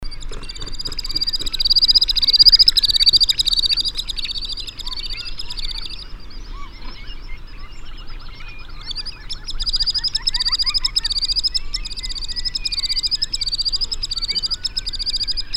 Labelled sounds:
Common Sandpiper (Actitis hypoleucos)
- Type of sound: call, song
- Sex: female, male
- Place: Dervaig, Argyll and Bute, Scotland, United Kingdom
- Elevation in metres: 0
- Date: 2009-04-26 07:02
- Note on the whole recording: Common sandpiper soundscape ... parabolic ... pair chasing around